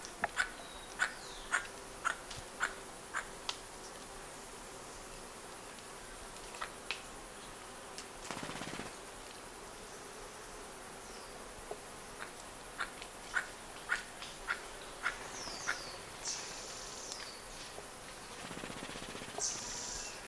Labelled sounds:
White-throated Toucanet (Aulacorhynchus albivitta)
- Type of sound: call
- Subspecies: griseigularis
- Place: Reserva Rio Blanco, Aguas de Manizales, Manizales, Colombia
- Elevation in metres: 2500
- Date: 2016-02-03 08:30